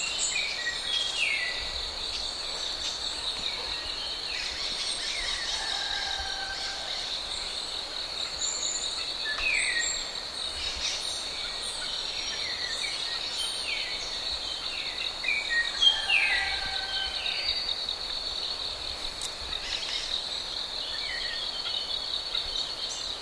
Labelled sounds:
Philippine Bulbul (Hypsipetes philippinus)
- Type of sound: call